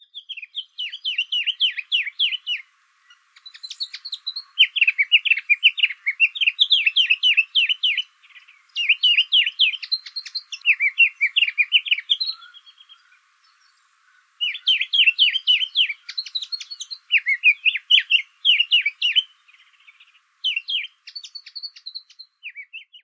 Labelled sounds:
Chestnut-vented Warbler (Curruca subcoerulea)
- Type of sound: call, song
- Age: adult
- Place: City of Matlosana (near Klerksdorp), Southern DC, North West, South Africa
- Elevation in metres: 1400
- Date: 2021-12-11 05:00
- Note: Very early morning. Calling from thick acacia thornveld against side of hill